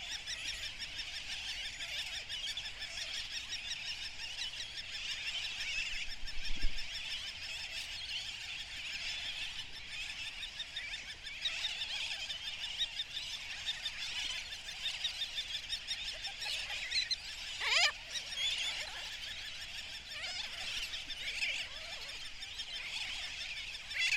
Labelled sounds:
Sooty Tern (Onychoprion fuscatus)
- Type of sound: call